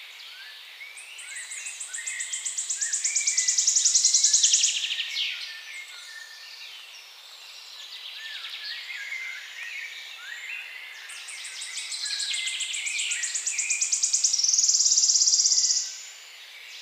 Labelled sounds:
Wood Warbler (Phylloscopus sibilatrix)
- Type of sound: song